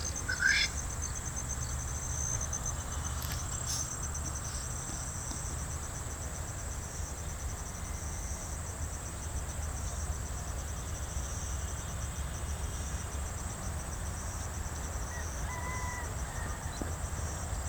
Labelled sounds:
Double-spurred Spurfowl (Pternistis bicalcaratus)